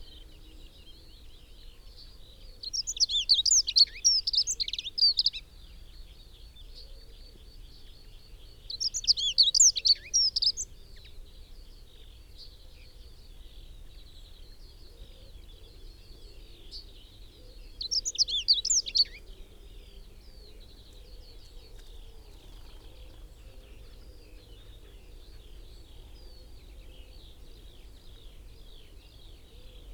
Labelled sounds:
Dunnock (Prunella modularis)
- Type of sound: song
- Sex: male
- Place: Ryedale District (near Helperthorpe), North Yorkshire, England, United Kingdom
- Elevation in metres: 80
- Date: 2012-06-02 07:17
- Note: Dunnock song ... not filtered ... parabolic